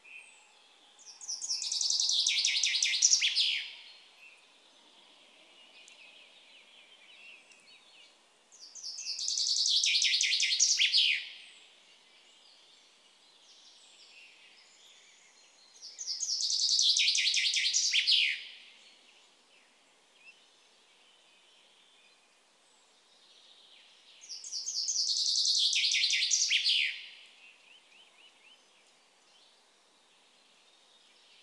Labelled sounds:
Common Chaffinch (Fringilla coelebs)
- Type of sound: song
- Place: Stolowe Mts. NP, Kudowa-Zdrój, kłodzki, Województwo dolnośląskie, Poland
- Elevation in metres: 750
- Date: 2022-06-23 07:00